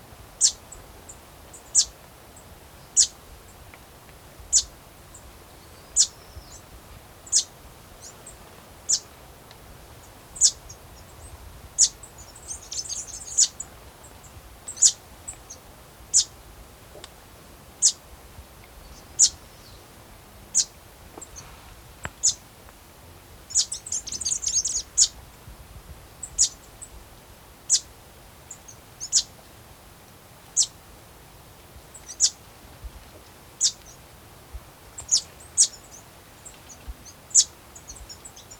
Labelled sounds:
Masked Flowerpiercer (Diglossa cyanea)